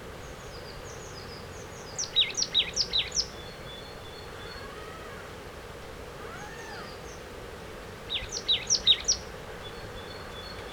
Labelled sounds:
Marsh Tit (Poecile palustris)